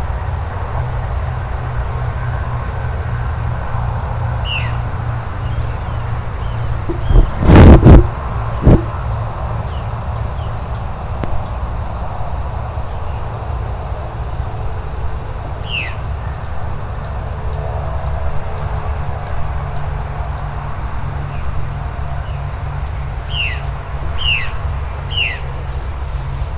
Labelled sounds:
Violaceous Jay (Cyanocorax violaceus)
- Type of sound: song